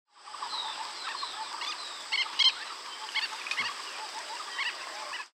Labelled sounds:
River Tern (Sterna aurantia)